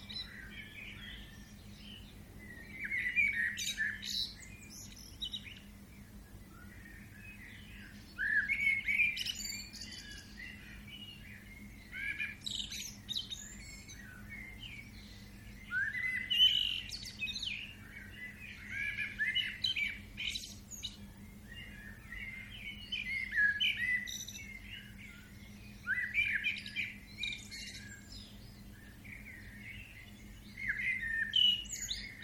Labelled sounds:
Common Blackbird (Turdus merula)
- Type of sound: song